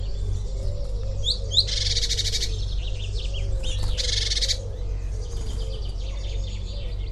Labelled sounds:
Great Tit (Parus major)
- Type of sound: call
- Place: Pléhédel, Côtes-d'Armor, Bretagne, France
- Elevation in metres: 100
- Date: 2020-05-25 08:00